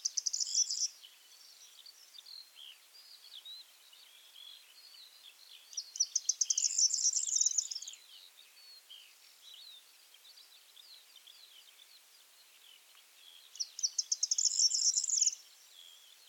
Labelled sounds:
Corn Bunting (Emberiza calandra)
- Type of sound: song